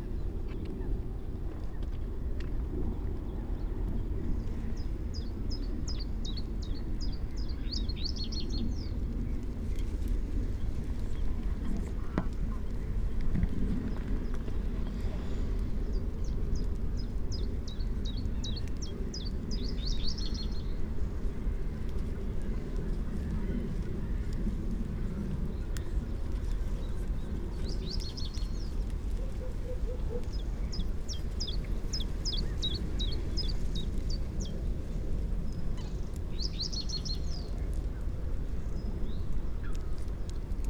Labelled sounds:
Common Reed Bunting (Emberiza schoeniclus)
- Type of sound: song
- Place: Arrondissement de Liège (near Grâce-Hollogne), Liège, Région Wallonne, Belgium
- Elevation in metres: 190
- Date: 2023-03-20 13:30